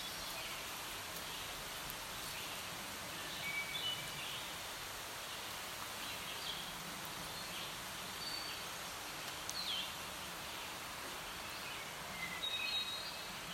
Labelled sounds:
Hermit Thrush (Catharus guttatus)
- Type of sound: song